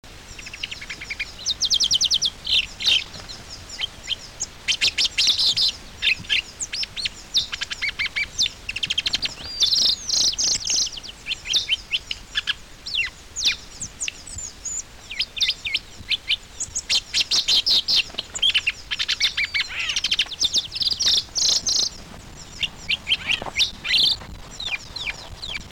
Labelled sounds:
Citron-headed Yellow Finch (Sicalis luteocephala)
- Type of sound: song
- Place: Chuquisaca: N. of Tarabuco, Bolivia
- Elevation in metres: 3350
- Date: 1995-03-10
- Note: In a small quebrada with vertical banks